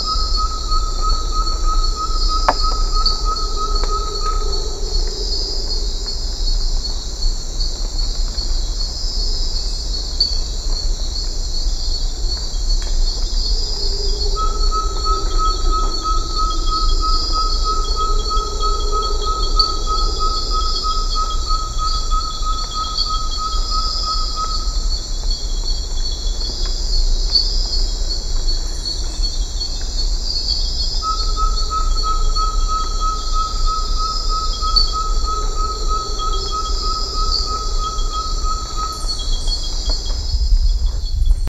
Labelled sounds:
Central American Pygmy Owl (Glaucidium griseiceps)
- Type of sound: song